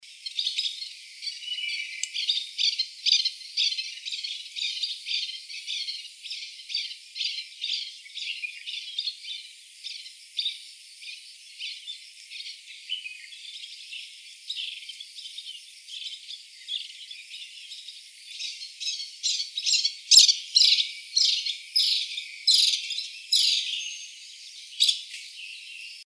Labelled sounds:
Pied Kingfisher (Ceryle rudis)
- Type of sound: song
- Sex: male
- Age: adult
- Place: Hemen, Huangqiang, Haifeng, Shan Wei Shi, Guangdong Province, China
- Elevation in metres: 20
- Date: 2010-04-02 09:49